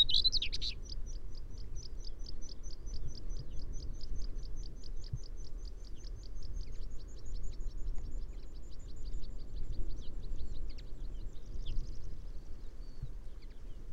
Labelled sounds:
Common Whitethroat (Curruca communis)
- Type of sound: song